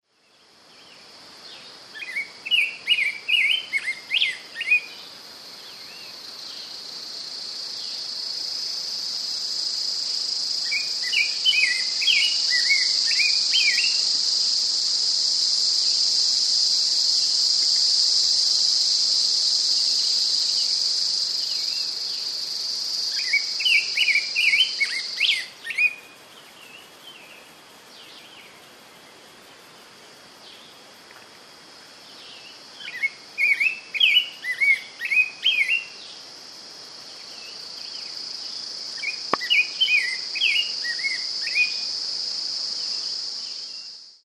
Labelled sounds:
Golden Grosbeak (Pheucticus chrysogaster)
- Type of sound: song
- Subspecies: chrysogaster
- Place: Reserva Natural La Ceiba (Zapotillo - Loja) El Oro de Pilares, Ecuador
- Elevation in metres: 380
- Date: 2015-04-29 14:30